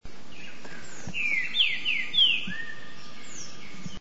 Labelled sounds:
Green-winged Saltator (Saltator similis)
- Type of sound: song
- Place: Aug. Rushi, Brazil